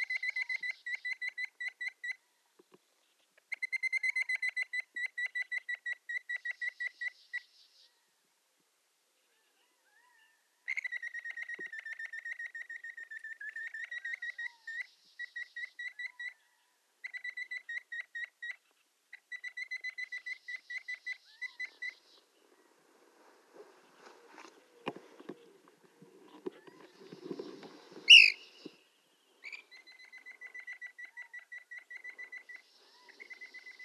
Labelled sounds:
Ash-throated Flycatcher (Myiarchus cinerascens)